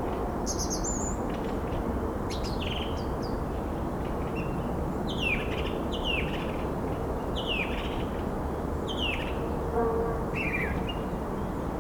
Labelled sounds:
Song Thrush (Turdus philomelos)
- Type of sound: song